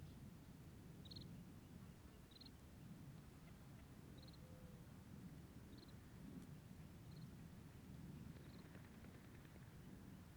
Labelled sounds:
Temminck's Stint (Calidris temminckii)
- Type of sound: call, flight call
- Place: Gmina Rydzyna (near Dąbcze), leszczyński, wielkopolskie, Poland
- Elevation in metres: 90
- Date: 2019-08-19 07:45